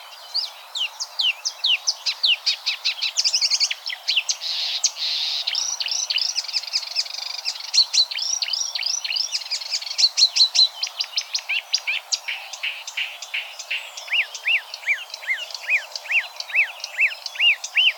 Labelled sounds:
Marsh Warbler (Acrocephalus palustris)
- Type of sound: song